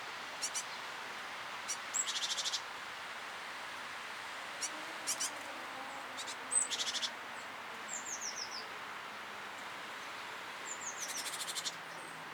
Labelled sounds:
Great Tit (Parus major)